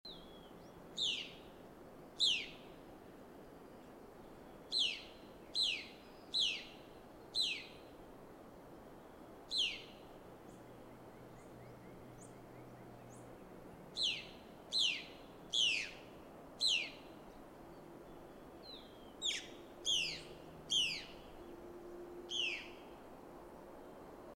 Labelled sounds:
Violaceous Jay (Cyanocorax violaceus)
- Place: Cosanga, Quijos, Napo, Ecuador
- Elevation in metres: 1300
- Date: 2021-04-24 07:00
- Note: The bird was singing in the distance but it was seen